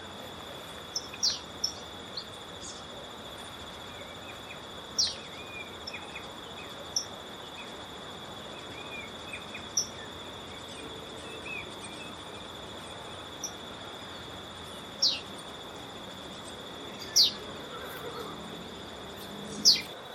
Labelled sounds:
Southern Yellowthroat (Geothlypis velata)
- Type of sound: call
- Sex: male
- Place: Setor Samambaia, mata seca, perto da UFG-Agronomia, Goiânia-Goiás, Brazil
- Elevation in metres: 750
- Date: 2019-05-29 6:54